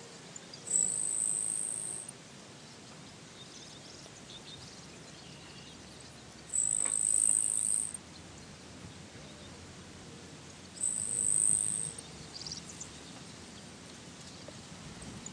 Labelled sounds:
Grasshopper Sparrow (Ammodramus savannarum)
- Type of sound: song